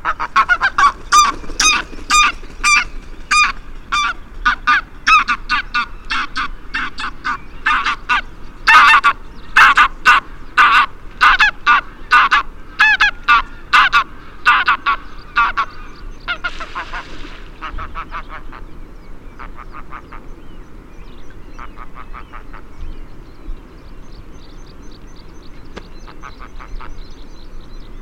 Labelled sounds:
Greylag Goose (Anser anser)